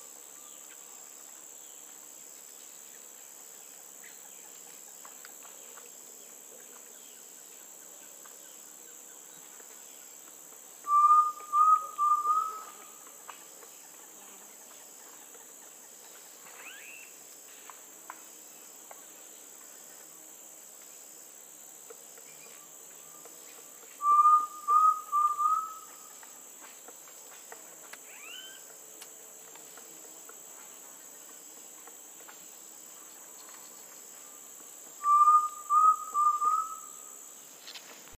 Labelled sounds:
Undulated Tinamou (Crypturellus undulatus)
- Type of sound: song